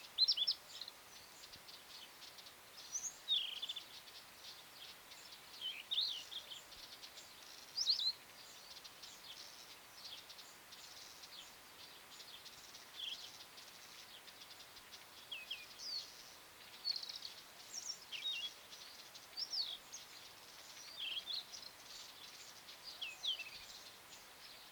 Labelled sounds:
Rufous-tailed Scrub Robin (Cercotrichas galactotes)
- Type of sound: song